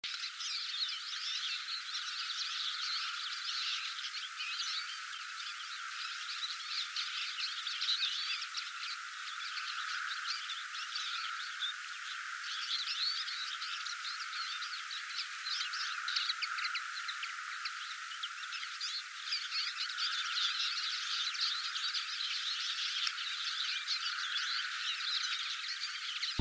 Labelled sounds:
Twite (Linaria flavirostris)
- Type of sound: song
- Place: Almere, Flevoland, Netherlands
- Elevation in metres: -5
- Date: 1987-12-10 10:00
- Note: Community song of 100+ flock